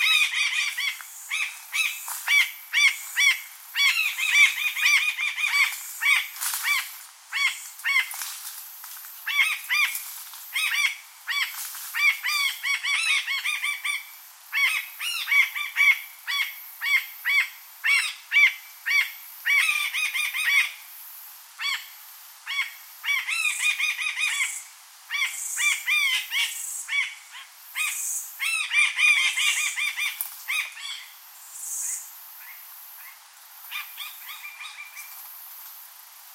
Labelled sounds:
Northern Mountain Cacique (Cacicus leucoramphus)